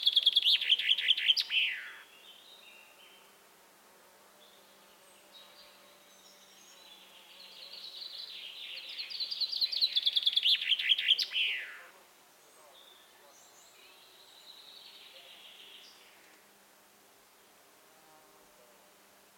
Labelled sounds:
Common Chaffinch (Fringilla coelebs)
- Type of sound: song